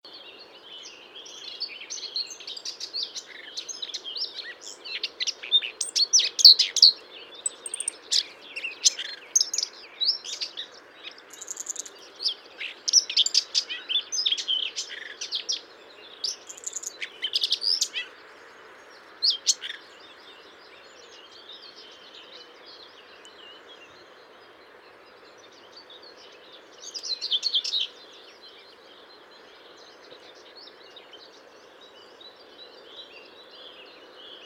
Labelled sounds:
Common Whitethroat (Curruca communis)
- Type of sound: song
- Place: Geel, Antwerpen, Vlaanderen, Belgium
- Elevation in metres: 10
- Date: 2020-05-07 08:40